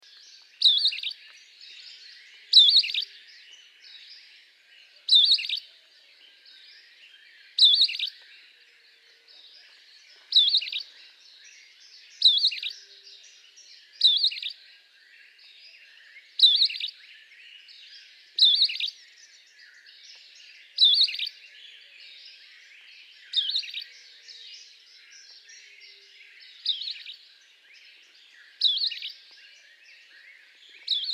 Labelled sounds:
Sulphur-bellied Flycatcher (Myiodynastes luteiventris)
- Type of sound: dawn song
- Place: Minas Nuevas, Álamos, Sonora, Mexico
- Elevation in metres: 400
- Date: 2019-07-22 05:15
- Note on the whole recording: not seen; from high in larger trees in the TDF; Arroyo Aguamarina; individual no 1 of two recorded